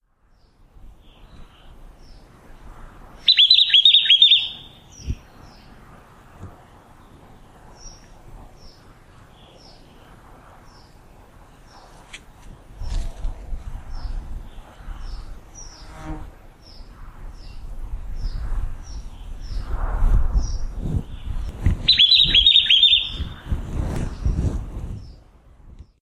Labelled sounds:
Chin Hills Wren-Babbler (Spelaeornis oatesi)
- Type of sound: song
- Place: Mount Victoria, Myanmar
- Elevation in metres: 2800
- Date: 2012-12-08 17:00